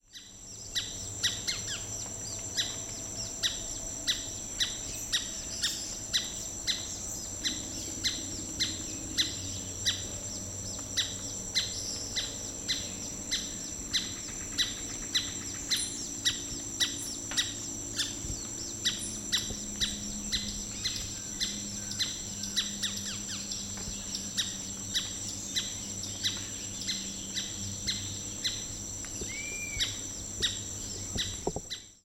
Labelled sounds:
Grey-capped Flycatcher (Myiozetetes granadensis)
- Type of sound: call
- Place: La Selva biological station, Heredia, Costa Rica
- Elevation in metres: 40
- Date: 2015-07-14 07:00